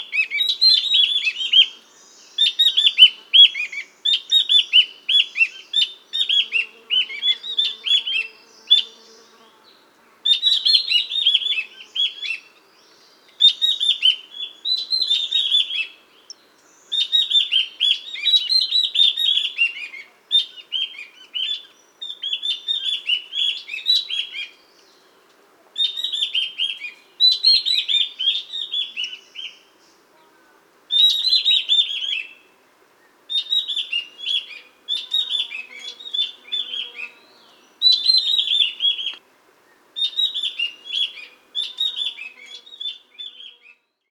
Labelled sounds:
Mountain Wren-Babbler (Gypsophila crassa)
- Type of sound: song